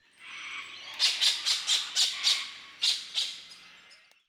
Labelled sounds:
Australian King Parrot (Alisterus scapularis)
- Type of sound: flight call
- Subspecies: scapularis
- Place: Royal National Park, New South Wales, Australia
- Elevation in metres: 100
- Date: 2013-06-13 07:30